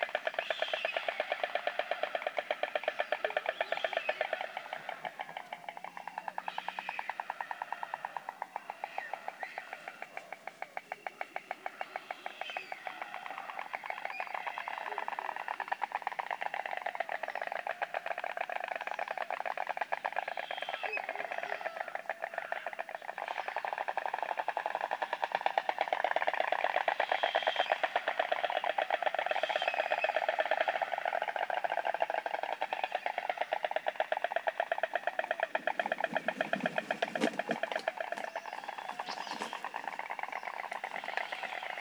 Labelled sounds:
White Stork (Ciconia ciconia)
- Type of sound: song